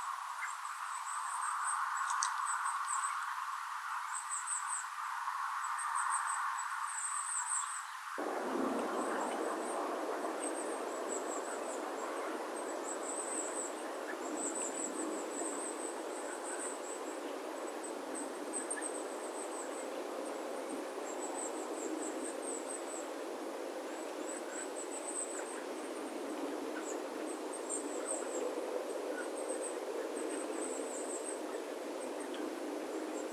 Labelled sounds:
Goldcrest (Regulus regulus)
- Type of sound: call